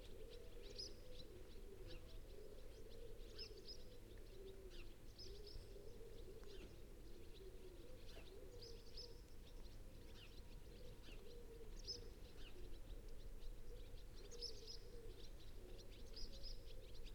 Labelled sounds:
Barn Swallow (Hirundo rustica)